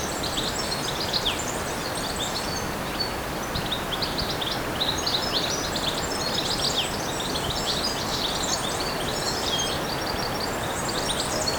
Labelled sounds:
European Goldfinch (Carduelis carduelis)
- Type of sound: song